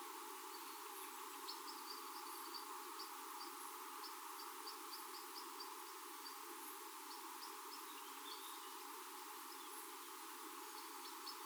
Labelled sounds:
Common Blackbird (Turdus merula)